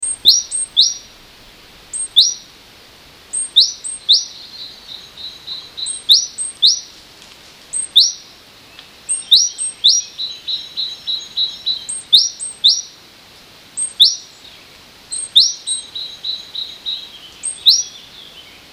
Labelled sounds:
Great Tit (Parus major)
- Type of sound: Running water near the trail, call
- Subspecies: major
- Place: Biscarrosse, Landes forest, Aquitaine, France
- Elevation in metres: 20
- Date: 2013-05-05 15:00
- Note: Two Great Tits with the typical call in background, and a shorter call from the first bird. Maybe a pair? Calls coming from tall oak trees near a lake